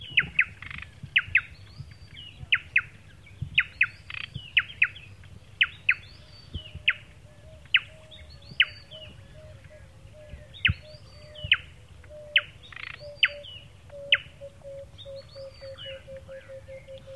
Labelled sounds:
Grey Wren-Warbler (Calamonastes simplex)
- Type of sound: call?
- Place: Usambara foothills, Mtae, Tanzania
- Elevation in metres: 700
- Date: 2011-12-01 07:00
- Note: Woodland/bush near Usambara/Mkomazi GR. Zoom H4n and Røde Video-mic Mono